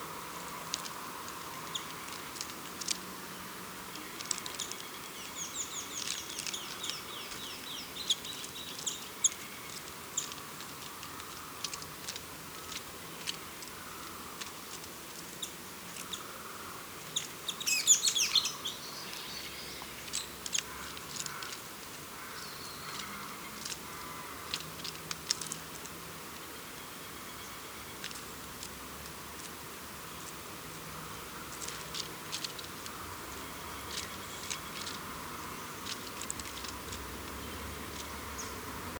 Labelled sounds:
Strong-billed Honeyeater (Melithreptus validirostris)
- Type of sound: call